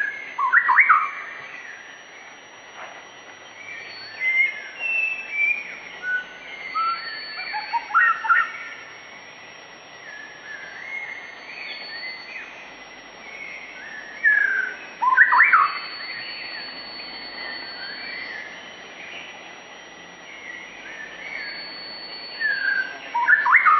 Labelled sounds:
White-rumped Shama (Copsychus malabaricus)
- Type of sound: song